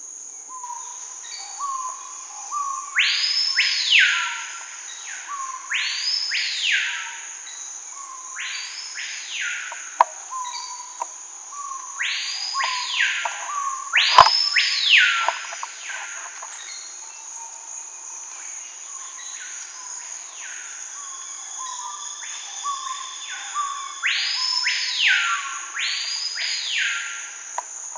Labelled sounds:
Screaming Piha (Lipaugus vociferans)
- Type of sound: song
- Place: Portel, state of Pará., Brazil
- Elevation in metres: 70
- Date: 2021-09-17 07:00